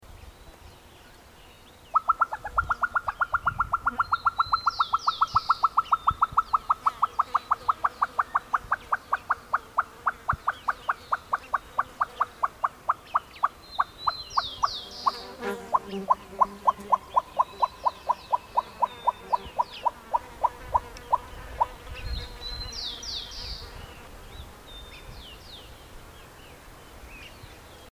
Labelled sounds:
Moustached Turca (Pteroptochos megapodius)
- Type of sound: call
- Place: Chicauma, Chile
- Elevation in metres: 800
- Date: 2014-10-25 10:00